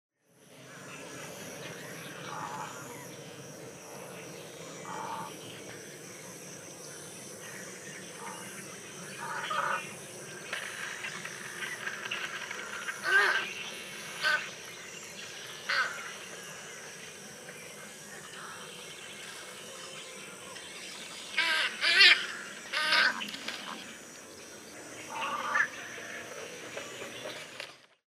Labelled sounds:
Western Cattle Egret (Bubulcus ibis)
- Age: juvenile
- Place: Orlando Wetlands, Christmas, Orange County, Florida, United States
- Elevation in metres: 0
- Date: 2013-07-07 07:25
- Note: from full-grown juveniles in palm trees over marsh